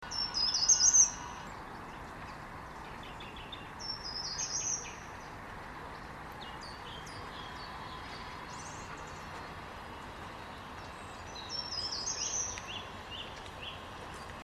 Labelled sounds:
Short-toed Treecreeper (Certhia brachydactyla)
- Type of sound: call, song
- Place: Área urbana de Santo Tirso, Porto, Portugal
- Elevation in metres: 70
- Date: 2019-02-12 10:25